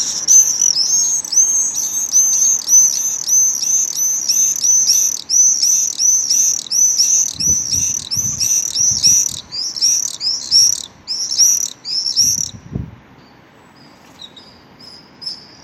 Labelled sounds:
Common Swift (Apus apus)
- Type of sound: duet